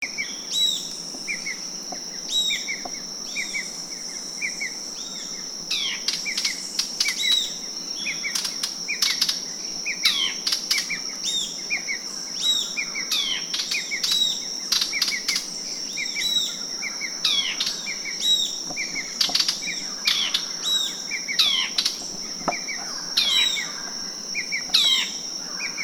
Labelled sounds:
Grey-crowned Flatbill (Tolmomyias poliocephalus)
- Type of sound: call
- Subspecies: sclateri
- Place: Santa Cruz Cabrália, Bahia, Brazil
- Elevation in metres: 130
- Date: 2014-05-31 06:30